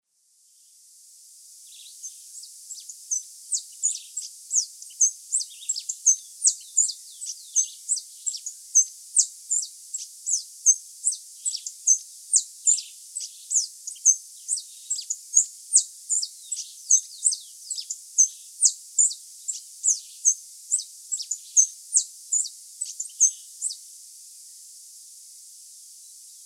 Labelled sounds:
Buff-throated Warbling Finch (Microspingus lateralis)
- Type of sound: song
- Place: Condo Diablo, Brazil